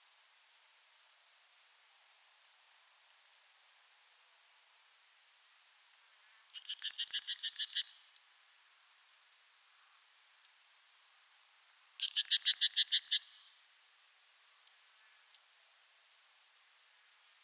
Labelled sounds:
Black-tailed Gnatcatcher (Polioptila melanura)
- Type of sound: song